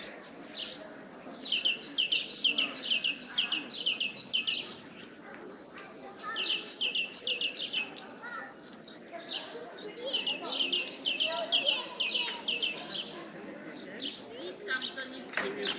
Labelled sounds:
Great Tit (Parus major)
- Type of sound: song